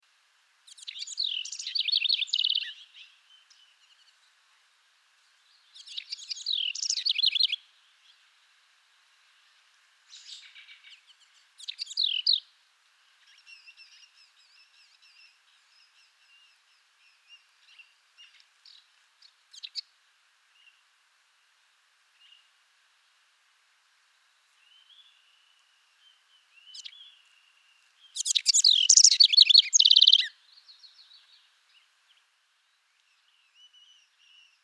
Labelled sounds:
House Wren (Troglodytes aedon)
- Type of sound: call, song
- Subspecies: cahooni
- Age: adult
- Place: South Fork Cave Creek Canyon, Chiricahua Mountains, Cochise County, Arizona, United States
- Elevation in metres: 1600
- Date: 2020-04-26 07:54
- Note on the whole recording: individual no 2 recorded on this date of two